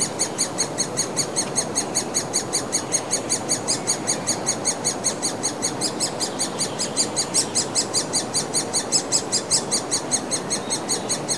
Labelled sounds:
Great Spotted Woodpecker (Dendrocopos major)
- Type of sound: begging call